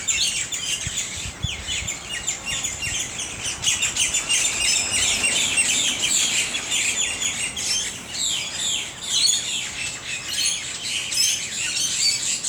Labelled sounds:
Common Myna (Acridotheres tristis)